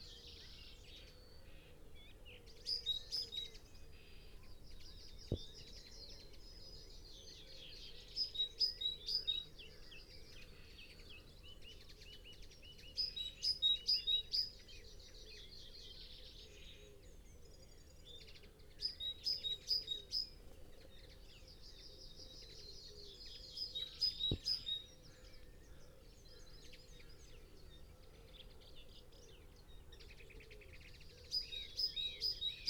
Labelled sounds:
Common Linnet (Linaria cannabina)